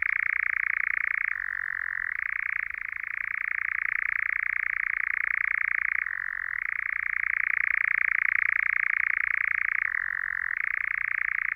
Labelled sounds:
European Nightjar (Caprimulgus europaeus)
- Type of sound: song